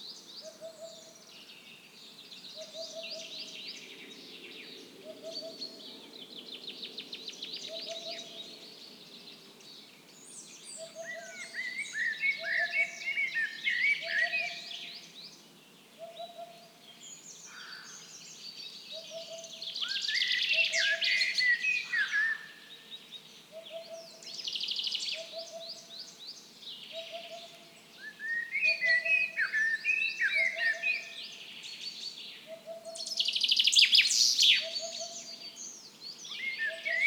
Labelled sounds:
Eurasian Hoopoe (Upupa epops)